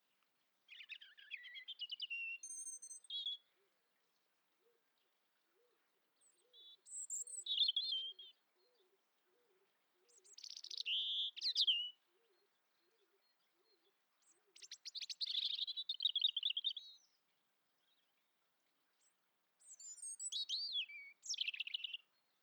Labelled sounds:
European Robin (Erithacus rubecula)
- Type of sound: song